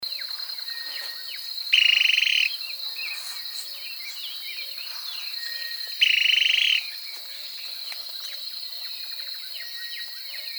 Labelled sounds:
Yellow Tyrannulet (Capsiempis flaveola)
- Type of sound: flight call, song
- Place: Morro de Calzada, San Martin, Peru
- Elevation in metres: 900
- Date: 2013-06-27 06:30
- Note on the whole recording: Dawn song in response to playback from a bird perched about 3-4m up in trees in 'campo rupestre' habitat near woodland edge. As it changed perches, it gave the other vocalizations. A second bird was heard before the recording, but did not duet with this one. Light enough to see color, but not yet sunup